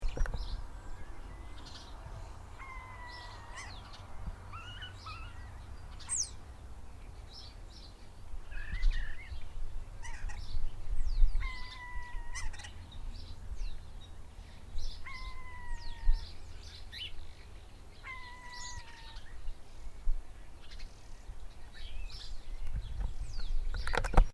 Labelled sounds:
Common Starling (Sturnus vulgaris)
- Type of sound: call
- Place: Virkie, Shetland Islands, Scotland, United Kingdom
- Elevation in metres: 30
- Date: 2019-09-18 07:30
- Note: Calls from bird on rooftop, including 'mew' call; also some House Sparrow calls